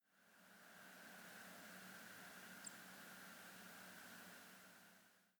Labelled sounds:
Song Thrush (Turdus philomelos)
- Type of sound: flight call
- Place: Tychy Hetmańska (near Tychy), Tychy, śląskie, Poland
- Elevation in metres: 260
- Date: 2019-09-29 01:15